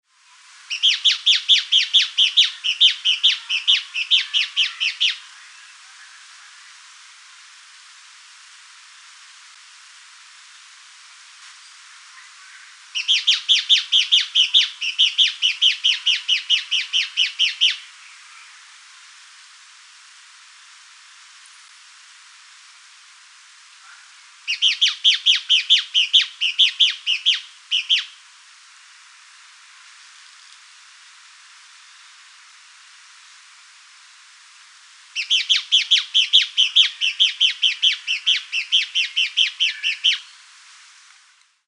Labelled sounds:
Fuscous Flycatcher (Cnemotriccus fuscatus)
- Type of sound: call, song
- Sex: female, male
- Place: Sendero Macuco, Parque Nacional Iguazú, Misiones, Argentina
- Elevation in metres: 190
- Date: 1998-08-08 10:00
- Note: Calls or songs of one bird of unknown sex. Perched low above the ground, in secondary forest and with bromeliads in the undergrowth. Near the traditional lek site of Manacus manacus. This cut is the response to playback. From Bird Sounds of Southern South America by Lopez-Lanus (2008)